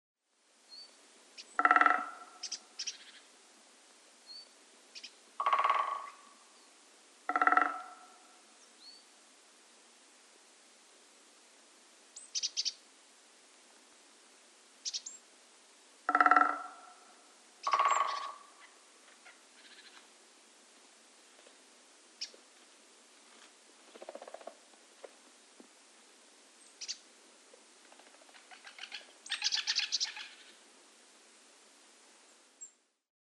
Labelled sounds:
Great Spotted Woodpecker (Dendrocopos major)
- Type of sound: call, drumming
- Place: Sweden Södra Flänningen, N of Östervåla, Uppland, Sweden
- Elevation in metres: 70
- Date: 2013-03-31 11:30